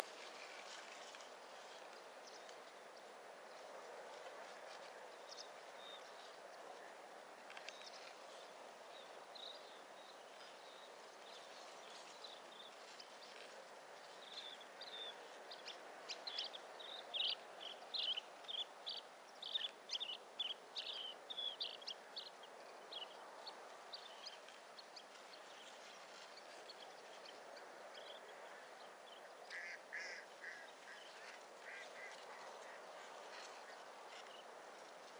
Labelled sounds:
Curlew Sandpiper (Calidris ferruginea)
- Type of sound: flight call
- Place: Tacumshane, Wexford, County Wexford, Ireland
- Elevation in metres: 0
- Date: 2022-09-12 09:30